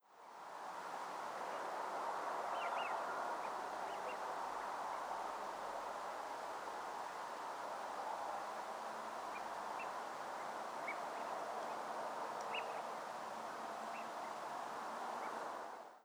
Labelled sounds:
Eurasian Wigeon (Mareca penelope)
- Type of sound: nocturnal flight call
- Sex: male
- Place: Tartu, Tartu City, Tartu maakond, Estonia
- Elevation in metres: 70
- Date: 2022-04-11 23:30